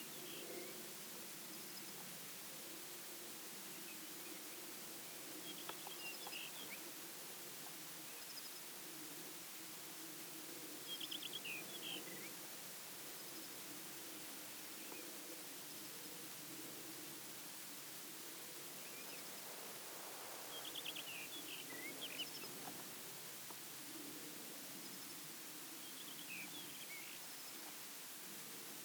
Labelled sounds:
Common Rock Thrush (Monticola saxatilis)
- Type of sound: song